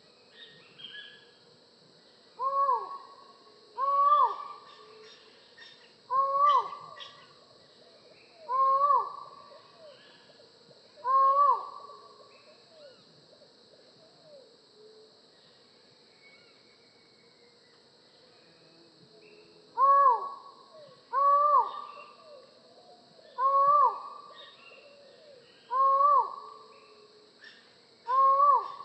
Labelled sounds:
Collared Forest Falcon (Micrastur semitorquatus)
- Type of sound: call